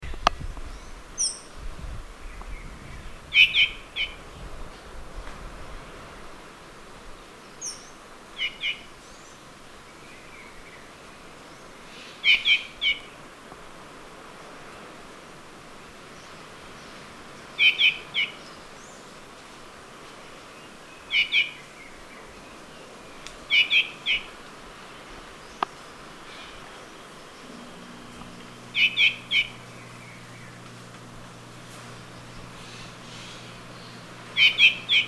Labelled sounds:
Pale-breasted Thrush (Turdus leucomelas)
- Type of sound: call
- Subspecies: albiventer
- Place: Santa Cruz Cabrália, Santa Cruz Cabrália, Bahia, Brazil
- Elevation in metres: 10
- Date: 2012-08-31 06:00
- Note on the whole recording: FNJV 29508 - Casa da Floresta